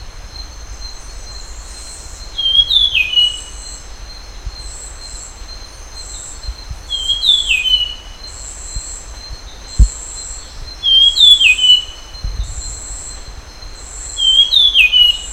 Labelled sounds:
White-breasted Wood Wren (Henicorhina leucosticta)
- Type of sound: call